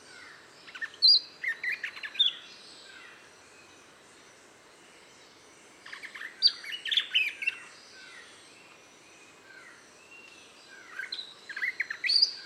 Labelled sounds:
Bay Wren (Cantorchilus nigricapillus)
- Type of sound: song